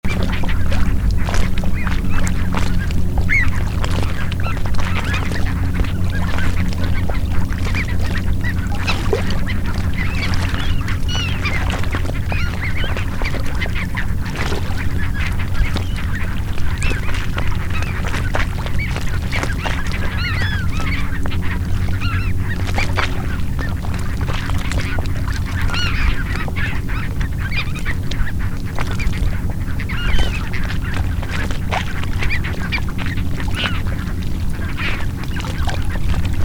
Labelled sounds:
Bonaparte's Gull (Chroicocephalus philadelphia)
- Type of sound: call
- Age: adult
- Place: Mecca, Riverside County, California, United States
- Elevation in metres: -70
- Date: 2020-01-01 11:30
- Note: There is currently close to 1000 Bonaparte's Gulls at this location at the Salton Sea. The little harbor must have more fresh water as many birds come in to the harbor to bathe and drink. There was about 100 BOGUs in the harbor at all times, but groups went out to sea to gather in groups about 30 meters off shore. As the birds flushed for whatever reason it would get loud with their calls; yet then they would get suddenly quiet as well